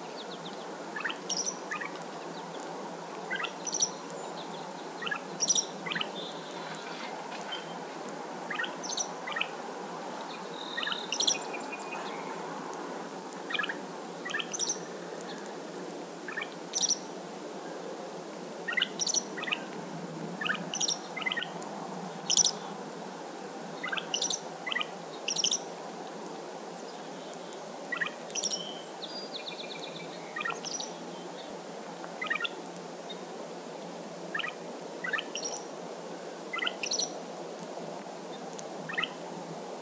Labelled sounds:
Northern Shrike (Lanius borealis)